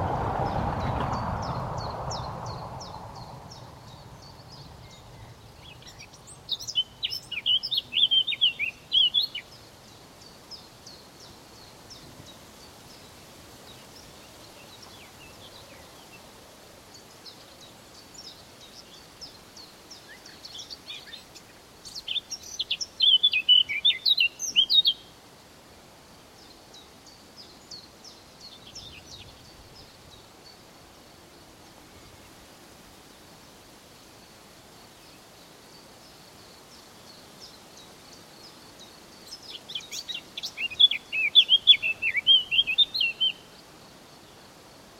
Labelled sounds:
Eurasian Blackcap (Sylvia atricapilla)
- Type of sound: song